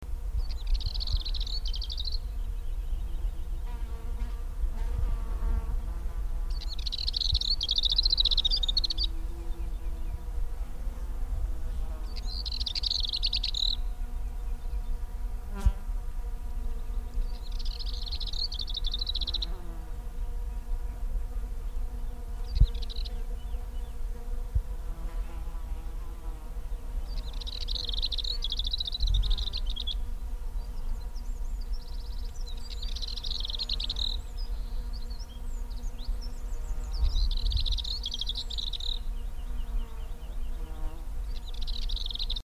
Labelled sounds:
Marmora's Warbler (Curruca sarda)
- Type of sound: song
- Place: Monte Limbara, Olbia Tempio, Sardinia, Italy
- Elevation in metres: 950
- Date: 2009-05-04 09:00